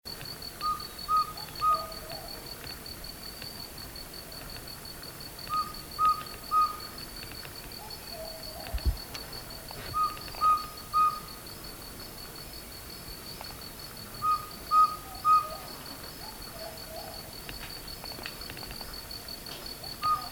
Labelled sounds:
Subtropical Pygmy Owl (Glaucidium parkeri)
- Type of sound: song
- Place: Pauya Camp 4, Loreto dept., Peru
- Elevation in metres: 1300
- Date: 2000-07-19 08:00
- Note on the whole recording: Song before and (after 37sec) after playback. Bird was a brown morph about 15m up in mossy cloudforest; collected